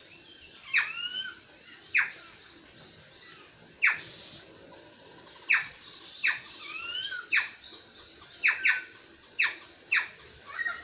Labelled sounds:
Black-chested Jay (Cyanocorax affinis)